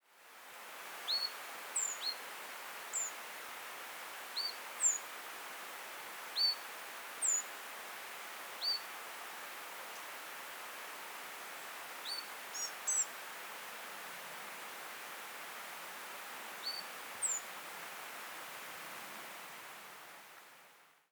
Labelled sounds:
Coal Tit (Periparus ater)
- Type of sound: call
- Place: Gemeinde Bürserberg (near Bürserberg), Bludenz District, Vorarlberg, Austria
- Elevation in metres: 1400
- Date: 2022-11-07 10:30